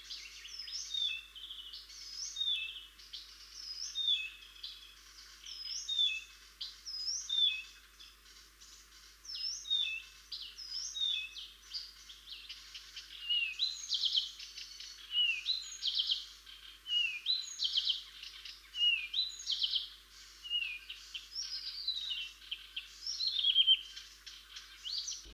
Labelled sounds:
Blyth's Reed Warbler (Acrocephalus dumetorum)
- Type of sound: song